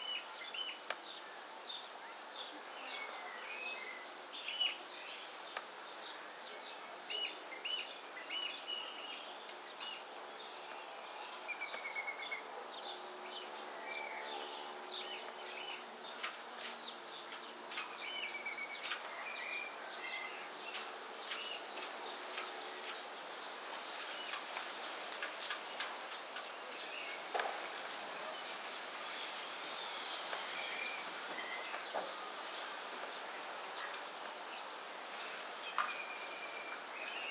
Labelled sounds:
Eurasian Whimbrel (Numenius phaeopus)